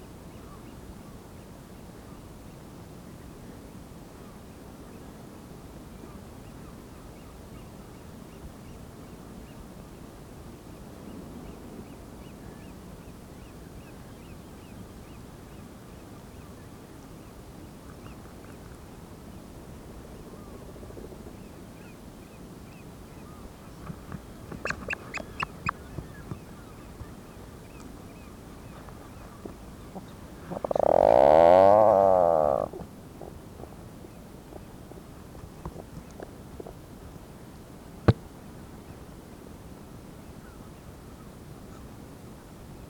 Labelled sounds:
Atlantic Puffin (Fratercula arctica)
- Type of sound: call